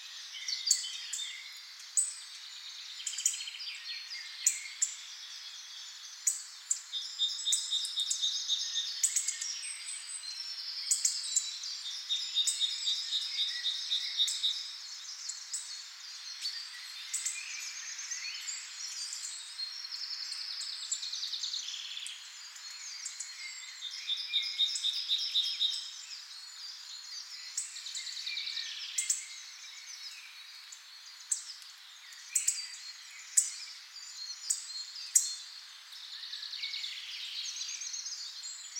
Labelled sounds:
Hawfinch (Coccothraustes coccothraustes)